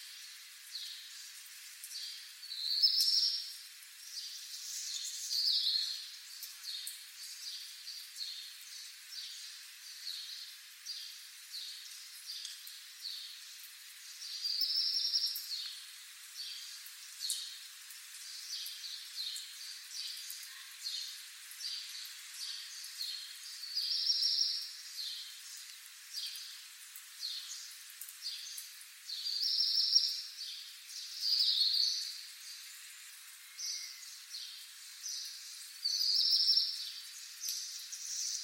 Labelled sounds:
Black Redstart (Phoenicurus ochruros)
- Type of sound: song